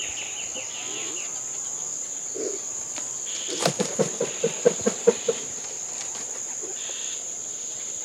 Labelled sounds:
Black Vulture (Coragyps atratus)
- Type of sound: grunts, wing noise
- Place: Canoabo area, Carabobo, Venezuela
- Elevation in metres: 200
- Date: 2002-08-10 08:00
- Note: ID certainty 100%. (Archiv. tape 160 side A track 39 seq. A)